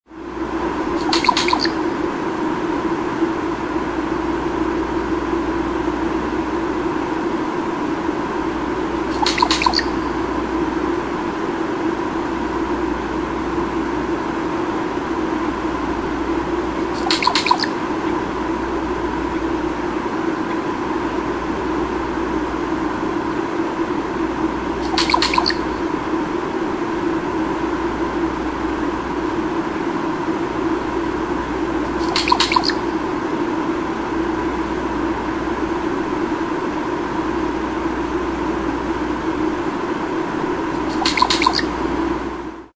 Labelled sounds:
Dusky-green Oropendola (Psarocolius atrovirens)
- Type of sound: song
- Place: below San Jose, Puno, Peru
- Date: 2011-05-24 8:50
- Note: Not seen while singing. Crested Oropendola also in flock